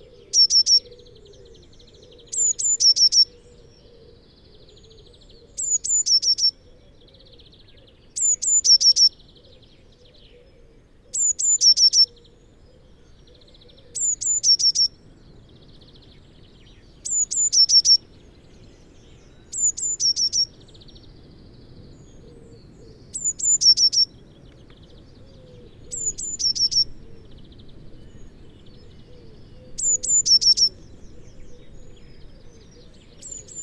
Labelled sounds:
Eurasian Blue Tit (Cyanistes caeruleus)
- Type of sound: song